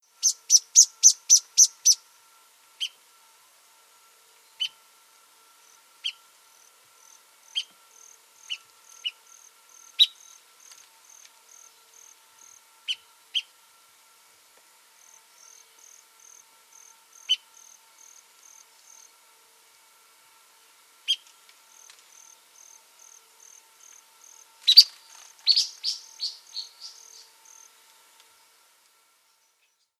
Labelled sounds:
Bar-throated Minla (Actinodura strigula)
- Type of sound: call, flight call, subsong
- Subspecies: malayana
- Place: Genting Highlands, Bentong, Selangor, Malaysia
- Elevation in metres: 1700
- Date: 2020-01-27 08:30